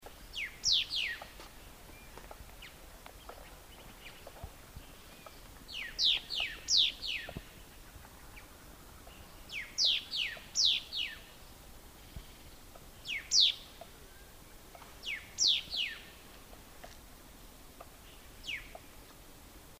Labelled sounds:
White-browed Laughingthrush (Pterorhinus sannio)
- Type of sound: call
- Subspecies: comis
- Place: near Kalau (FL), Myanmar
- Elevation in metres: 1530
- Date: 2011-01-20 17:00